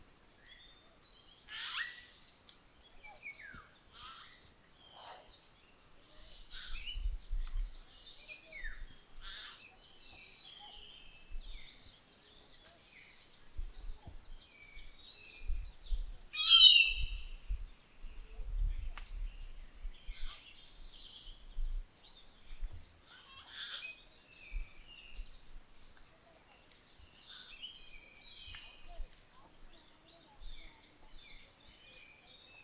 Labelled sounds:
Southern Hill Myna (Gracula indica)
- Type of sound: call
- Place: Pullengode, Malappuram, Kerala, India
- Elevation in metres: 70
- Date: 2019-03-17 09:25